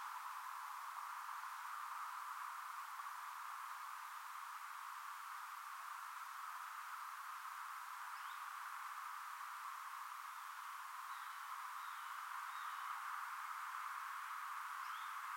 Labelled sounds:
Northern Goshawk (Accipiter gentilis)
- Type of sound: call
- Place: Siebentischwald, Augsburg, Bavarian Swabia, Bavaria, Germany
- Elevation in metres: 500
- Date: 2015-08-04 07:30